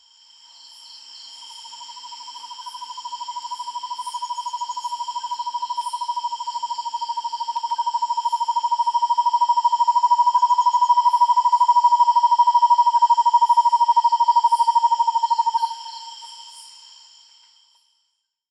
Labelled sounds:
Asian Barred Owlet (Glaucidium cuculoides)
- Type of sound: call
- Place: Huai Kha Khaeng Wildlife Sanctuary, Amphoe Mae Poen, Chang Wat Nakhon Sawan, Thailand
- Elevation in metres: 220
- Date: 2014-12-07 21:30
- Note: Trilling call